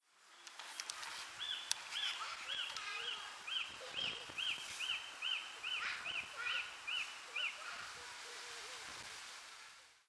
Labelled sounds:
Yellow-spotted Honeyeater (Meliphaga notata)
- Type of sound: song
- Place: Cape Tribulation, Douglas Shire, Queensland, Australia
- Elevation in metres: 10
- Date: 2017-07-23 08:20
- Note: Used high pass filter; still a lot of wind noise and kids in the background